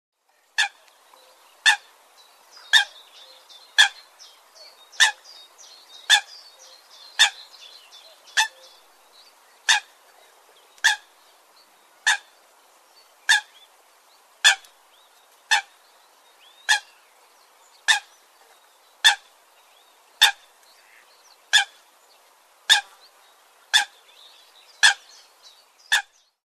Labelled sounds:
Eurasian Coot (Fulica atra)
- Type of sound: alarm call, call
- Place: Laarne, East Flanders, Flemish Region, Belgium
- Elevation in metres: 10
- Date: 2012-05-14 14:30